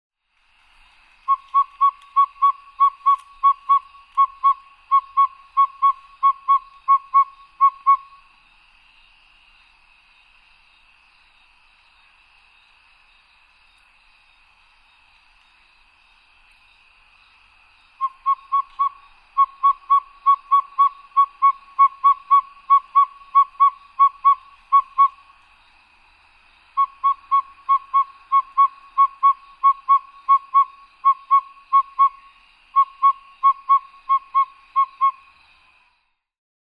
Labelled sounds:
Guatemalan Pygmy Owl (Glaucidium cobanense)
- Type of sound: song
- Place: Santiago Atitlán, Sololá, Guatemala
- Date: 2024-02-11 18:00